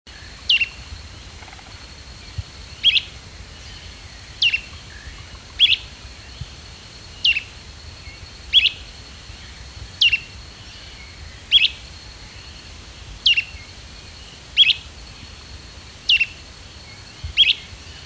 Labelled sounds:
Bran-colored Flycatcher (Myiophobus fasciatus)
- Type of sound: dawnsong
- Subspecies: auriceps
- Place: Salta: Quebrada de la Horqueta 1, Argentina
- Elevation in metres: 1021
- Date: 2017-11-18 06:00